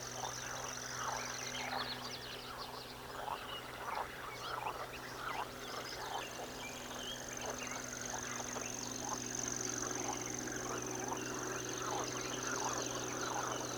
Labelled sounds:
Common Grasshopper Warbler (Locustella naevia)
- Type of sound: song